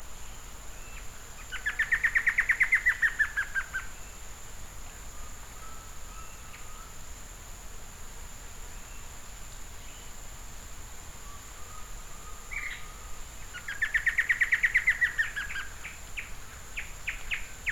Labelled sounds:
Large-billed Antwren (Herpsilochmus longirostris)
- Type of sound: song
- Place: Pantanal, Porto Jofre area, Mato Grosso, Brazil
- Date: 2005-07-29 12:00
- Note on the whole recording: ID certainty 100%. (Archiv. tape 377 side B track 19 seq. A)